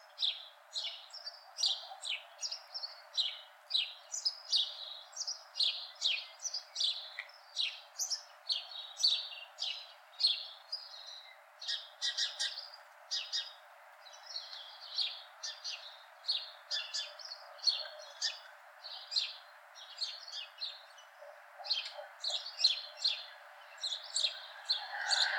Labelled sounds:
Eurasian Tree Sparrow (Passer montanus)
- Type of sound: song